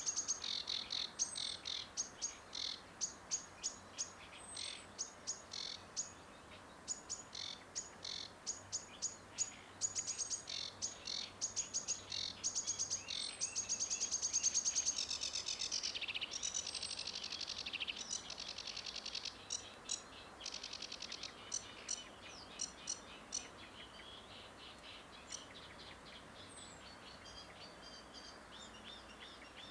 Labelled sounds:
Sedge Warbler (Acrocephalus schoenobaenus)
- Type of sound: song